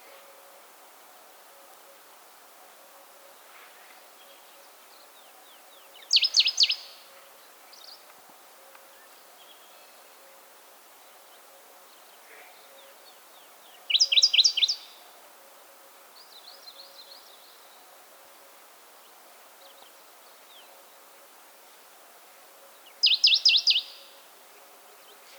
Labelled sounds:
Dusky Warbler (Phylloscopus fuscatus)
- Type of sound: song